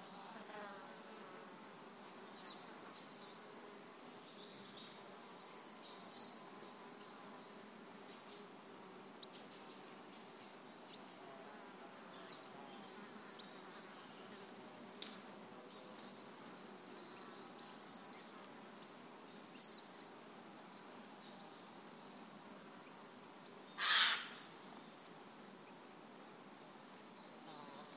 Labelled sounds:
Eurasian Jay (Garrulus glandarius)
- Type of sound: call